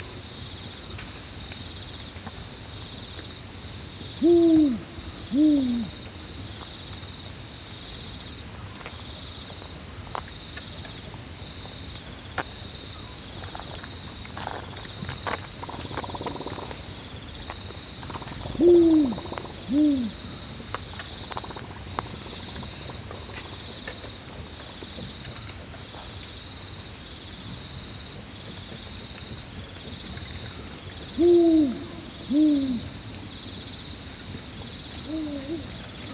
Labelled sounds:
Spotted Eagle-Owl (Bubo africanus)
- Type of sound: song